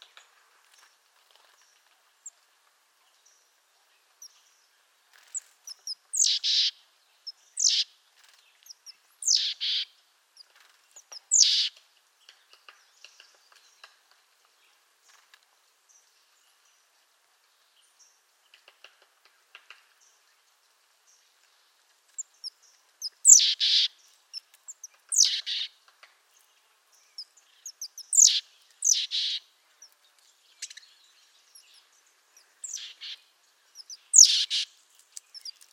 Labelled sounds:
Mexican Chickadee (Poecile sclateri)